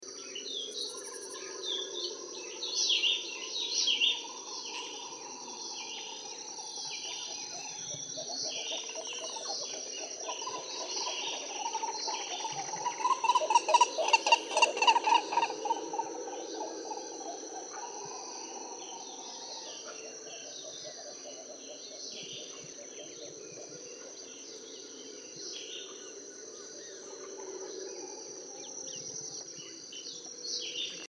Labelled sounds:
Green Ibis (Mesembrinibis cayennensis)
- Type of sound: call
- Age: adult
- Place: RN Chuchini, Beni Department, Bolivia
- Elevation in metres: 150
- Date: 2021-11-08 06:01
- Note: calling in flight